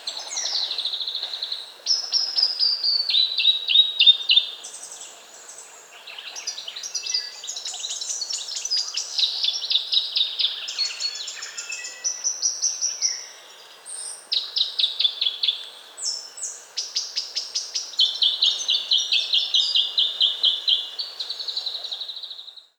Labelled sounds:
North Island Robin (Petroica longipes)
- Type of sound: song